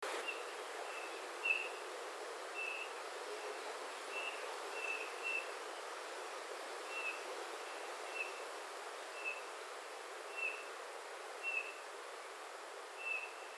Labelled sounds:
Eurasian Bullfinch (Pyrrhula pyrrhula)
- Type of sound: call
- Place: Augsburg, Siebentischwald, east of past Behringer Hof, Germany
- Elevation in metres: 500
- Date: 2017-08-13 15:30
- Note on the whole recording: in mixed forest -- sound was trapped ..habi:'TANE.a-TÜ-REWE' ---- this is a 4 days lasting try to record birds in moult -...i fastened my recorder on a little tree, in a seldom of humans entered place in mixed forest -- ...sorry for the 'not so nice' acustis-noise-polution: this is a waterfall of river Lech -- ( ...and cars and train of some km's away routs)